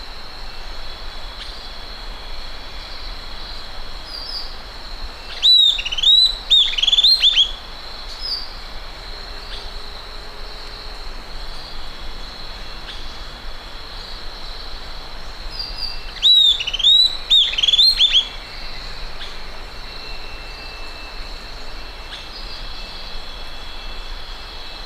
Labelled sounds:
Southern Antpipit (Corythopis delalandi)
- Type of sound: song